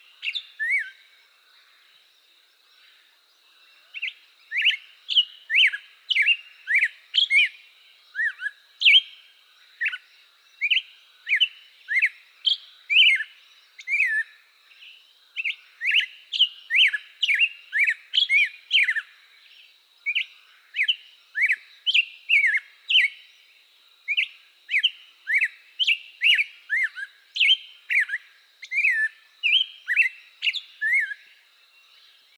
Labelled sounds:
Black-headed Grosbeak (Pheucticus melanocephalus)
- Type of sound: song